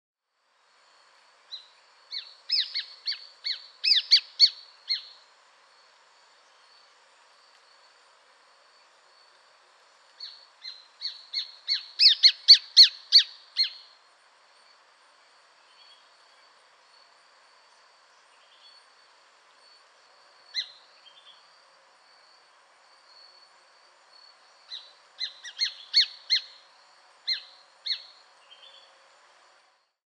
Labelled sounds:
Grey-rumped Treeswift (Hemiprocne longipennis)
- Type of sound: flight call
- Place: River trail. Taman Negara, Pahang, Malaysia
- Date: 2014-05-31 17:00